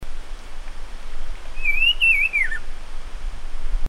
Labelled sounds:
Sikkim Wedge-billed Babbler (Stachyris humei)
- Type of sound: call
- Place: Eaglenest Wildlife Sanctuary, Arunachal Pradesh, India
- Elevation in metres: 1300
- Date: 2011-04-19 10:00
- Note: Ssp: humei. This is Sikkim Wedge-billed Wren-Babbler